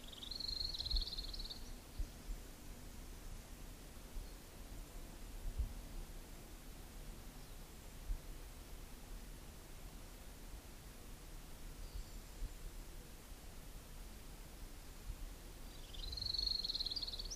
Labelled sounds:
Orange-crowned Warbler (Leiothlypis celata)
- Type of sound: song